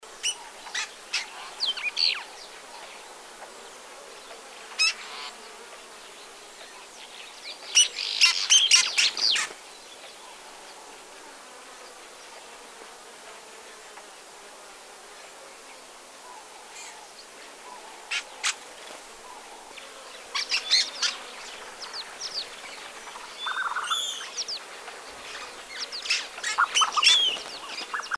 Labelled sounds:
Black-capped Social Weaver (Pseudonigrita cabanisi)
- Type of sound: call
- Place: Buffalo Springs NP, Kenya
- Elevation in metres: 900
- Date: 2018-11-16 08:15